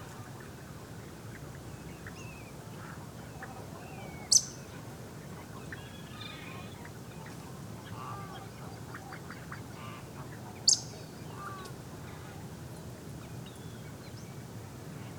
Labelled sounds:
Pied Kingfisher (Ceryle rudis)
- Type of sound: flight call